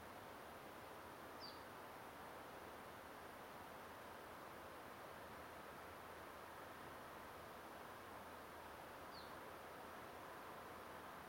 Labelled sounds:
Ortolan Bunting (Emberiza hortulana)
- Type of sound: nocturnal flight call
- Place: Dunkerque, Nord, Hauts-de-France, France
- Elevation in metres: 10
- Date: 2019-09-10 05:30